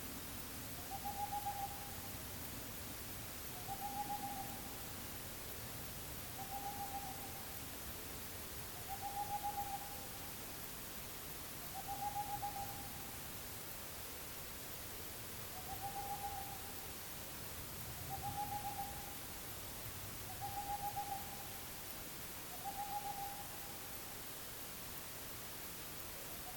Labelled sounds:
Boreal Owl (Aegolius funereus)
- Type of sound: song